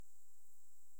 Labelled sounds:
Dark Bush-cricket (Pholidoptera griseoaptera)
- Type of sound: calling song
- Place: Vaals, Vijlen, Groenenweg, Netherlands
- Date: 2017-09-16 00:00